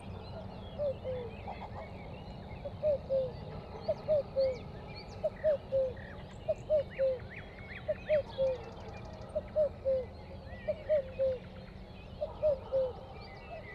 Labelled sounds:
Common Cuckoo (Cuculus canorus)
- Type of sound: song
- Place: Mykolaiv, Mykolaivs'kyi district, Lviv Oblast, Ukraine
- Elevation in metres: 280
- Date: 2023-05-09 05:30